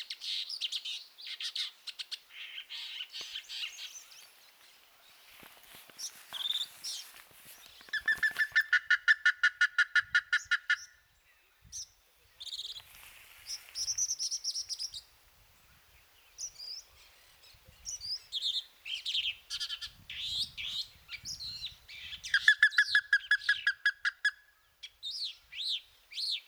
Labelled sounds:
Plumbeous Ibis (Theristicus caerulescens)
- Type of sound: call
- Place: Matacos, Formosa, Argentina
- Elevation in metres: 190
- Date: 2017-09-22 08:00
- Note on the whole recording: Small laguna 100 meters from nearby gravel road. Ibis calls at 28, 42, 54, and 62 seconds from start of recording